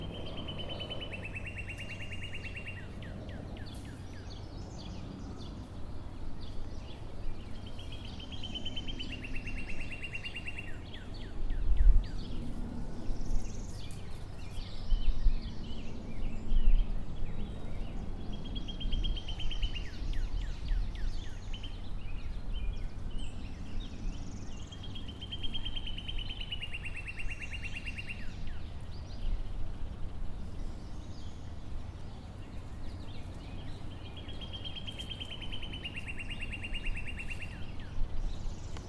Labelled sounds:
Northern Cardinal (Cardinalis cardinalis)
- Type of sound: song
- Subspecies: cardinalis
- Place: Central Park, New York city, USA, United States
- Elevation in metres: 20
- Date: 2015-05-07 09:30
- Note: Recorded in the Ramble. Bird not seen. Thanks in advance for identifying it